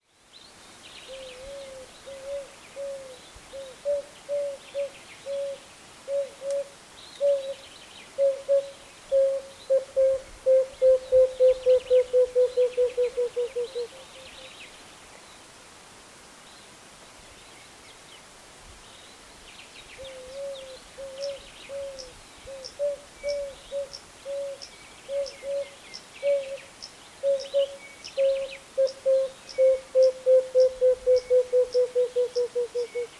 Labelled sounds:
Emerald-spotted Wood Dove (Turtur chalcospilos)
- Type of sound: song
- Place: Bathurst, Eastern Cape, South Africa
- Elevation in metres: 240
- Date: 2018-11-16 10:07
- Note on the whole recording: Calling from dense valley bush